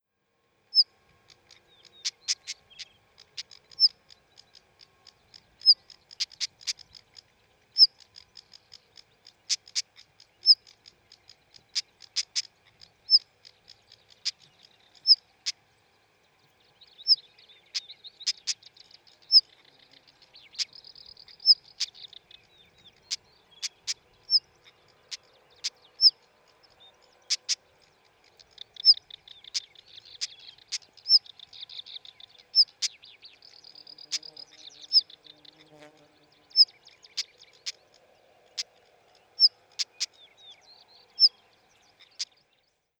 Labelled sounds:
Stejneger's Stonechat (Saxicola stejnegeri)
- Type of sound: alarm call
- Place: Muraviovka Park, Russian Federation
- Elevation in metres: 120
- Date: 2016-06-09 14:23
- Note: same as in XC393818